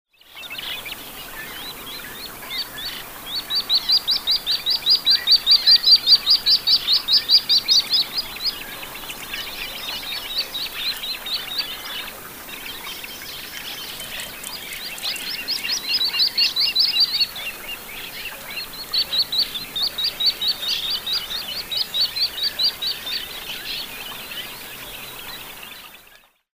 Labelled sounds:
Pied-billed Grebe (Podilymbus podiceps)
- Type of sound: begging call
- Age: juvenile
- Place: Otay Lakes, San Diego Co., California, United States
- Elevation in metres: 140
- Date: 2019-07-06 07:14
- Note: over 1/2 full sized juveniles